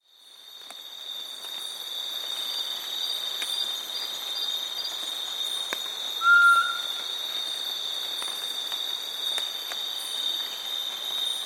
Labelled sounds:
Sulawesi Scops Owl (Otus manadensis)
- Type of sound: call
- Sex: male
- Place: Taluditi, Pohuwato, Gorontalo, Indonesia
- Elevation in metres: 80
- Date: 2014-08-15 21:00